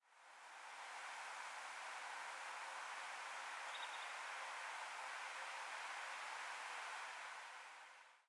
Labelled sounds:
Snow Bunting (Plectrophenax nivalis)
- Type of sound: nocturnal flight call
- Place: Stockholm, Stockholm Municipality, Stockholms län, Sweden
- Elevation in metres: 40
- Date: 2022-03-17 03:00